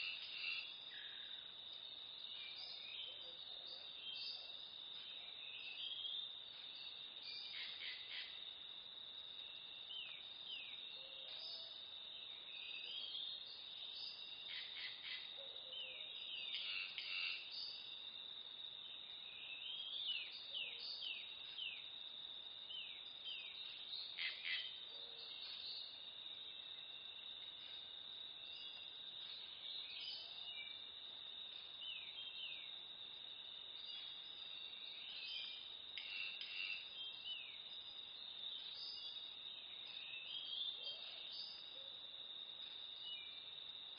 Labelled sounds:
Inca Jay (Cyanocorax yncas)